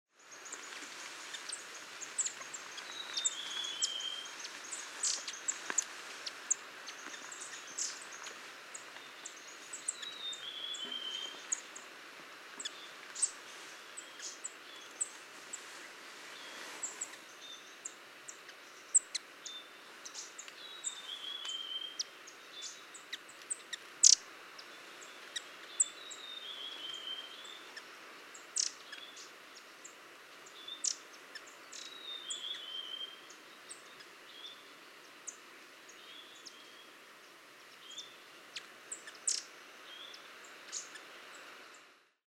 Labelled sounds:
Rufous-fronted Bushtit (Aegithalos iouschistos)